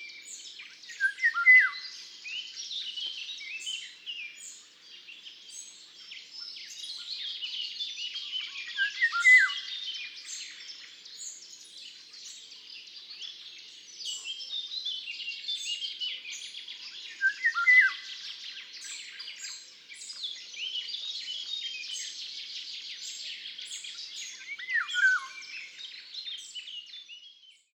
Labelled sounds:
Eurasian Golden Oriole (Oriolus oriolus)
- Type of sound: song